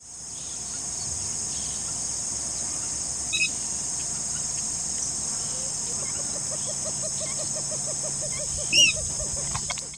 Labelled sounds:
Purple Gallinule (Porphyrio martinica)
- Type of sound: alarm call
- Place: Salto Grande, Uruguay
- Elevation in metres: 50
- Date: 2017-12-06 17:30